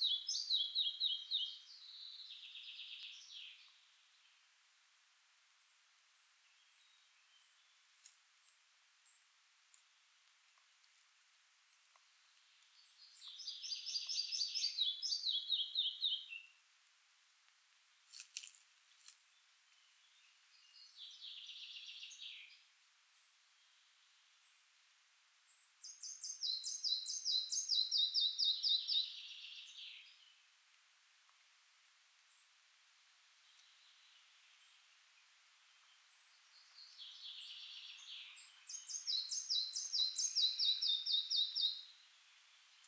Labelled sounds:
Red-breasted Flycatcher (Ficedula parva)
- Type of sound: song